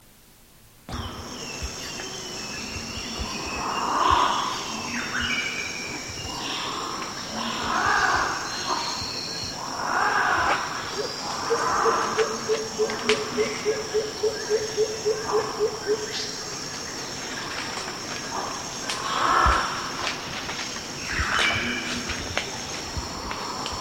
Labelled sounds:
White-tailed Monarch (Symposiachrus leucurus)
- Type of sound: song
- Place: Kai Besar, Indonesia
- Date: 1998-03-25
- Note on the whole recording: Previously published on AVoCet as AV5300. Certainty: 100%. ID determined by: not specifically indicated; recordist normally sees birds recorded and indicates if any question. GPS: Estimate from Google Earth. Habitat: in quite good almost primary-looking forest but I think some of it is secondary, certainly bordering secondary forest in [kabun]. the shrill whistle